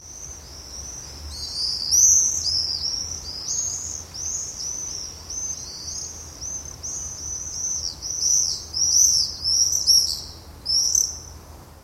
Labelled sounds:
Common Swift (Apus apus)
- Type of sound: song
- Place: City Center, Jyväskylä, Central Finland, Finland
- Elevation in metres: 100
- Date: 2009-05-31 06:30